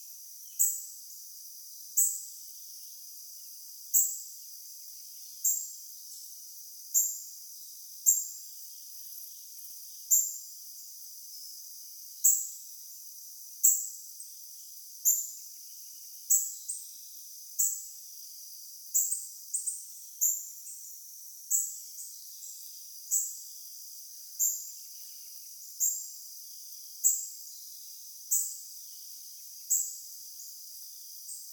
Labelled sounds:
Northern Cardinal (Cardinalis cardinalis)
- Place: Hendrix Habitat - Fairview, Williamson County, Tennessee, United States
- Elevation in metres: 260
- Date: 2020-07-19 06:30